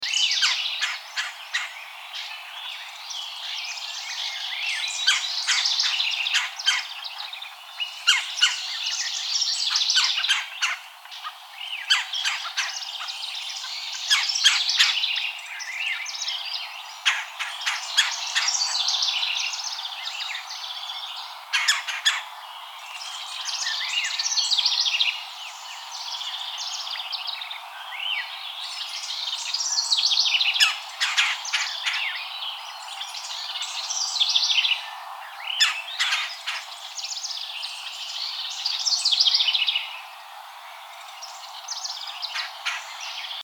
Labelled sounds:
Red-bellied Woodpecker (Melanerpes carolinus)
- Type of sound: call
- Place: Tamarack Ranch SWA, Logan Co., Colorado, United States
- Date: 2007-05-25 08:00
- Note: calls from a female bird at a nest hole